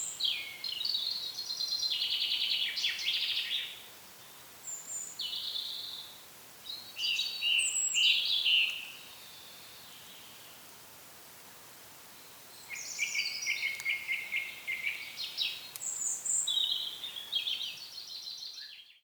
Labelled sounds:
Song Thrush (Turdus philomelos)
- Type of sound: song